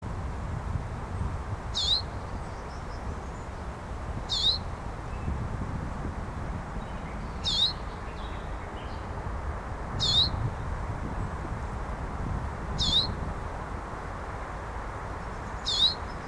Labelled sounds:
Common Rosefinch (Carpodacus erythrinus)
- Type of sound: begging call
- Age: juvenile
- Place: Botanicheskiy sad (near Cheboksary), Gorod Cheboksary, Chuvashia Republic, Russian Federation
- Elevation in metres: 180
- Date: 2019-06-26 07:00